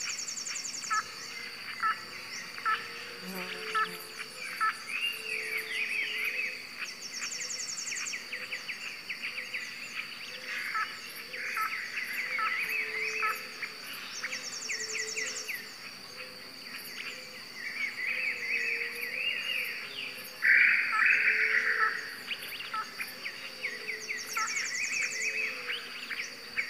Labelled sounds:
Rio de Janeiro Antbird (Cercomacra brasiliana)
- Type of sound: song